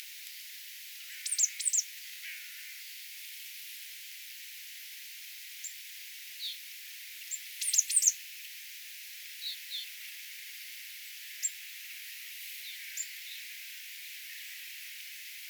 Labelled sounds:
Eurasian Blue Tit (Cyanistes caeruleus)
- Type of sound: call
- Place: Brandenburg (near Zehdenick), Brandenburg, Germany
- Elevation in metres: 50
- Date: 2017-03-11 16:30